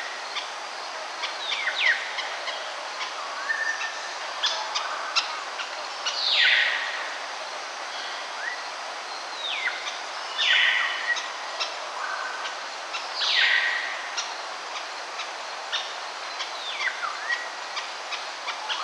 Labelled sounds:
Moustached Treeswift (Hemiprocne mystacea)
- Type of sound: call